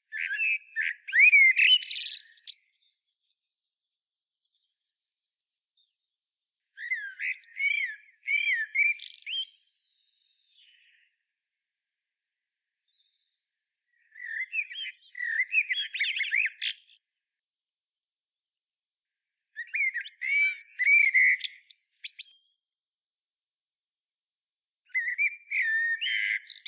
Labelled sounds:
Common Blackbird (Turdus merula)
- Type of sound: song